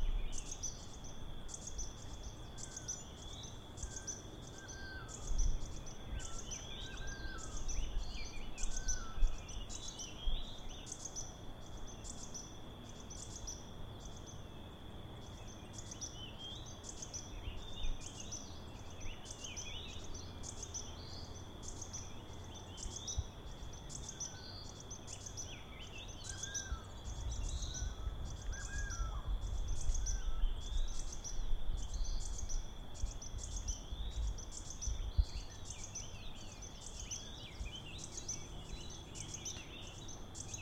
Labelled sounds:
Golden-headed Quetzal (Pharomachrus auriceps)
- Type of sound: song